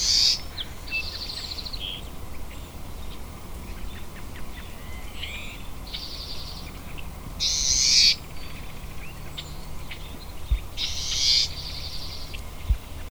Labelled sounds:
Bewick's Wren (Thryomanes bewickii)